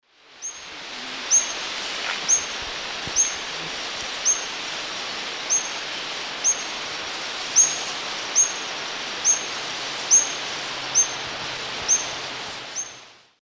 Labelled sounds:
Green-backed Hillstar (Urochroa leucura)
- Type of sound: call
- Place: Napo: km 11.6 Narupa-Loreto road, Ecuador
- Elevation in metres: 1000